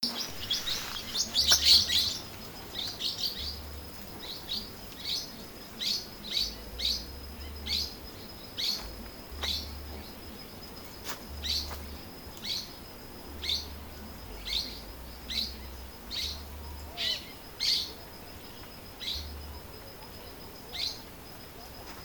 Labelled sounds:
Mexican Parrotlet (Forpus cyanopygius)
- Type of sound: call
- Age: adult
- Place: Parque La Colorada, Álamos, Sonora, Mexico
- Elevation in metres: 420
- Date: 2019-09-19 08:00
- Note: Grupo pequeño llego a unos 10 metros de donde estábamos, y comenzó a hacer llamados, la vegetación es selva baja caducifolia